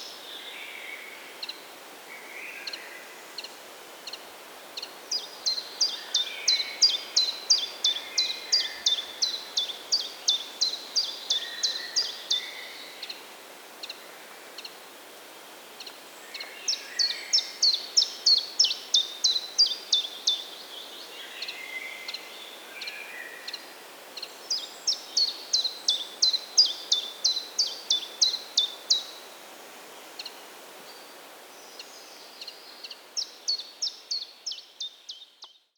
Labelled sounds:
Common Chiffchaff (Phylloscopus collybita)
- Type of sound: song